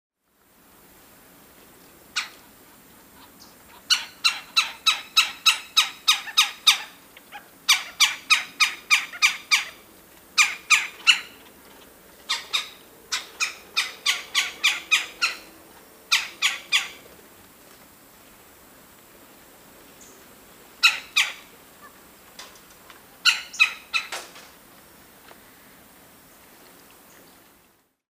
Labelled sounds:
Red-bellied Woodpecker (Melanerpes carolinus)
- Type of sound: call
- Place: River Lakes Conservation Area near Viera, Brevard Co, Florida, United States
- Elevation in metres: 0
- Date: 2016-11-23 09:31